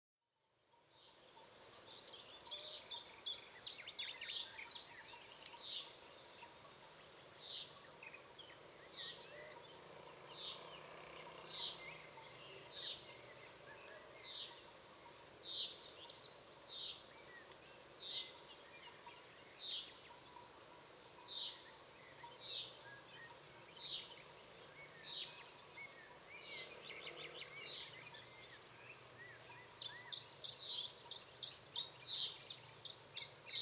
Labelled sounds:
Common Chiffchaff (Phylloscopus collybita)
- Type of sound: song
- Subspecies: menzbieri
- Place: Darkesh, Maneh Va Samalqan, North Khorasan Province, Iran
- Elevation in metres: 1400
- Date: 2022-04-29 17:45